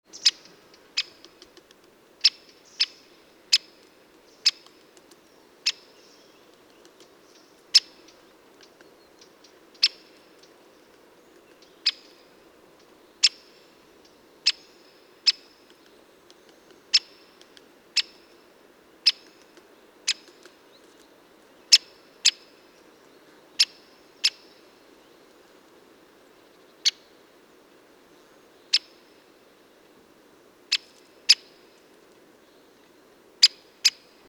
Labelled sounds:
Great Spotted Woodpecker (Dendrocopos major)
- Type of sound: call
- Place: Öasjön, Älgarås, Tibro, Västergötland, Sweden
- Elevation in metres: 180
- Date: 2012-08-19 06:16
- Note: Calls from juvenil bird